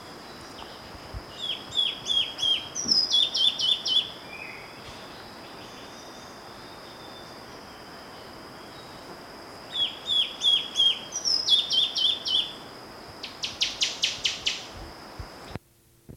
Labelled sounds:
Goldenface (Pachycare flavogriseum)
- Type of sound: song
- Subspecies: flavogriseum
- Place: Arfak Mountains, Vogelkop, Papua, Indonesia
- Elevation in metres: 1000